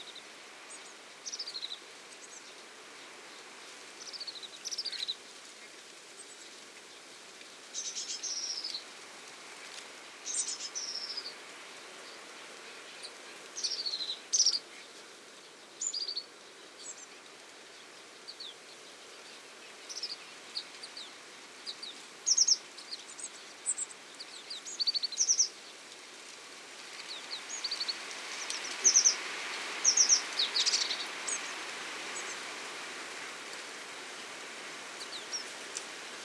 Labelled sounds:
Azure Tit (Cyanistes cyanus)